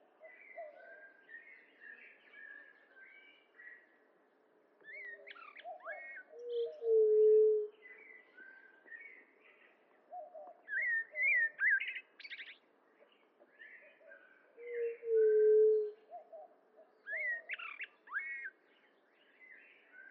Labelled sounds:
White-tipped Dove (Leptotila verreauxi)
- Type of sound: song